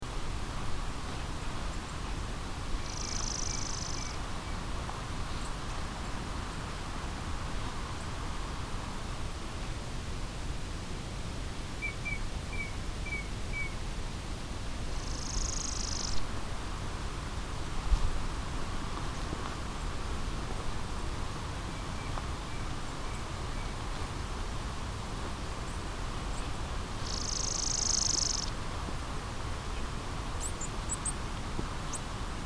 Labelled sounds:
White-sided Flowerpiercer (Diglossa albilatera)
- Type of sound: song
- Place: Bosque Paja Blanca, Chotas, Cajamarca, Peru
- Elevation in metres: 3000
- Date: 2008-08-08 12:00